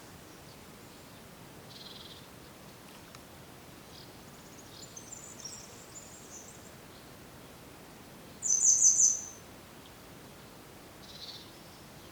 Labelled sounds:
Grey Wagtail (Motacilla cinerea)
- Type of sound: call
- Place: Santo Estêvão, Tavira, Faro, Portugal
- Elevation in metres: 10
- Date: 2019-06-21 09:49